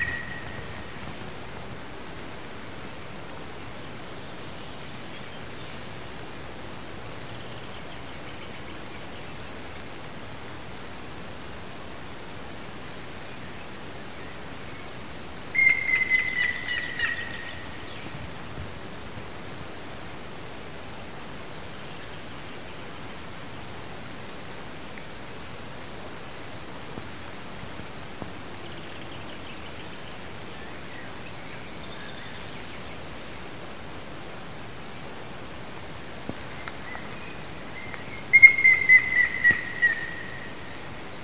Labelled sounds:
Grey-headed Woodpecker (Picus canus)
- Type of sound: song